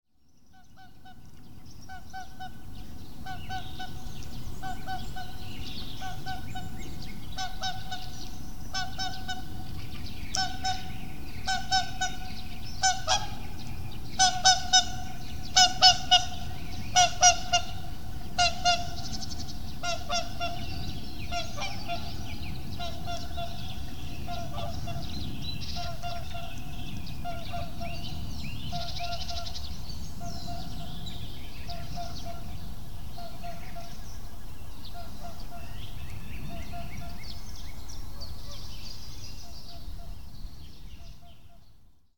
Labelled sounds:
Whooper Swan (Cygnus cygnus)
- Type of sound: flight call
- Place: Tolsa, Kirkkonummi, Uusimaa, Finland
- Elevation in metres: 30
- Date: 2014-04-21 08:19
- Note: Single bird flying over me